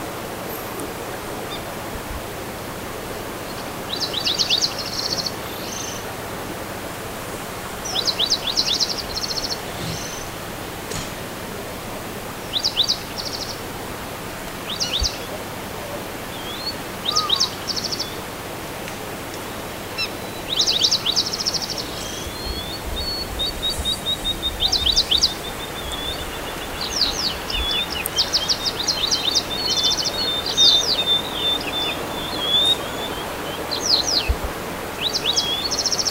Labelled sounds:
White-browed Wagtail (Motacilla maderaspatensis)
- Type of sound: song